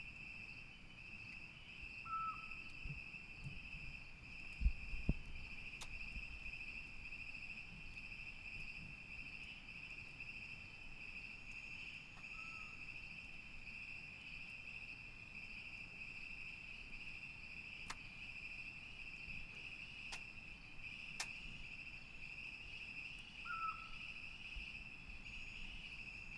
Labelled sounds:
Sao Tome Scops Owl (Otus hartlaubi)
- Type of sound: song
- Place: Monte Carmo, Sao Tome
- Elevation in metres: 130
- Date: 2013-04-29 21:30
- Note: Two birds were calling from primary forest near camp. Duration was several hours. No rain